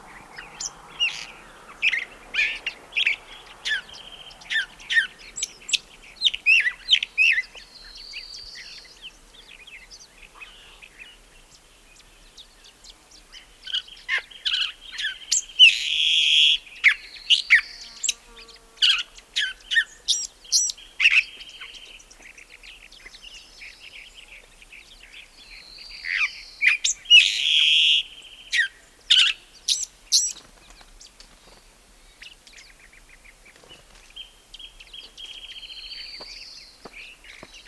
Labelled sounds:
California Thrasher (Toxostoma redivivum)
- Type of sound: song
- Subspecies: sonomae
- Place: Lake Berryessa Monticello Dam, Napa County, California, United States
- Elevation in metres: 150
- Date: 2017-03-19 08:30